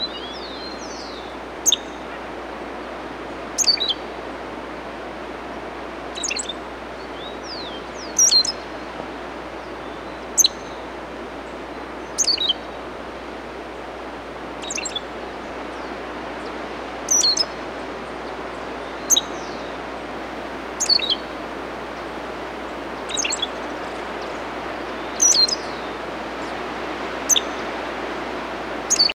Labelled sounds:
Large-footed Finch (Pezopetes capitalis)
- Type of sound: call